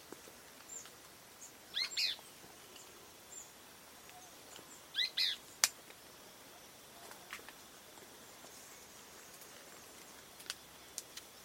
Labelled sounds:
Pale-breasted Spinetail (Synallaxis albescens)
- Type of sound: song